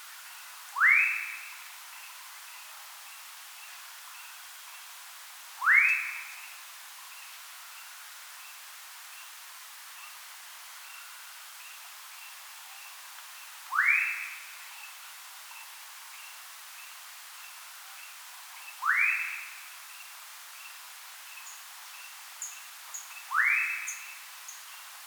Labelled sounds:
Fülleborn's Boubou (Laniarius fuelleborni)
- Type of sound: call